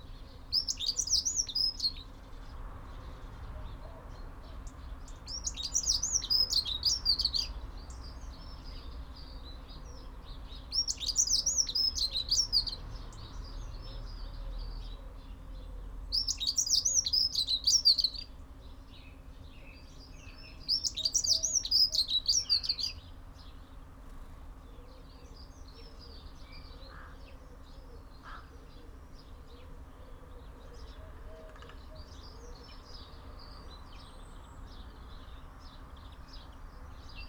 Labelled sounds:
Dunnock (Prunella modularis)
- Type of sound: song